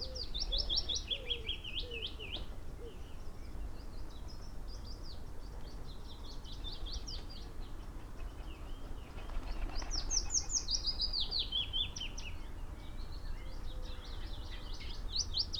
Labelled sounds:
Willow Warbler (Phylloscopus trochilus)
- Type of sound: song